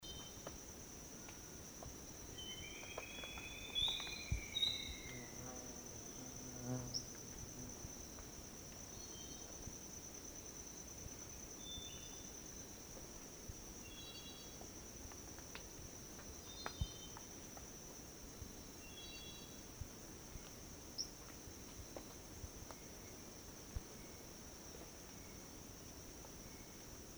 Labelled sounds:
Northern Schiffornis (Schiffornis veraepacis)
- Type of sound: song
- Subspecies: rosenbergi
- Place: 2.7km E Alto Tambo, Esmeraldas, Ecuador
- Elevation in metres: 890
- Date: 1997-07-28 07:45
- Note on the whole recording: Natural song (unseen?) in humid submontane forest